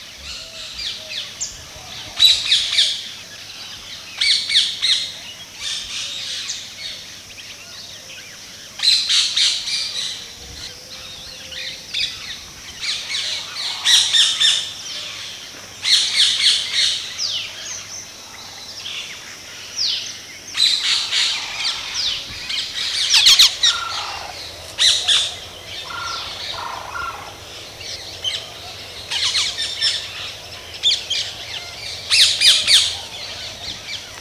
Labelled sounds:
Rose-ringed Parakeet (Psittacula krameri)
- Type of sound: call
- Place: Ghasaula, Bharatpur, Rajasthan, India
- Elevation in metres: 180
- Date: 1986-02-15 17:45
- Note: Many birds around nesting trees in old, inundated forest near eastern boundary wall